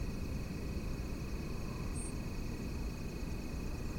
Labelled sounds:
Grasshopper Sparrow (Ammodramus savannarum)
- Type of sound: nocturnal flight call
- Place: Cavan-Monaghan (near Millbrook), Peterborough County, Ontario, Canada
- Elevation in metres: 240
- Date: 2021-10-07 22:00
- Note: Recorded at Millbrook Nocturnal Flight Call Station